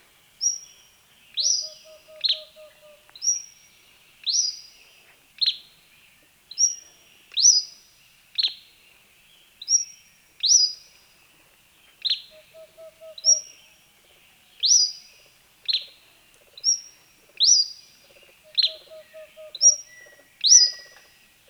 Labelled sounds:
Cordilleran Flycatcher (Empidonax occidentalis)
- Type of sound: song